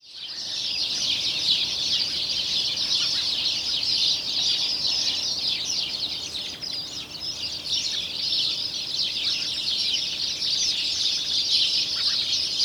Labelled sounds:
House Sparrow (Passer domesticus)
- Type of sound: call
- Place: Santa Maria, Tavira, Faro, Portugal
- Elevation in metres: 10
- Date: 2020-01-29 16:59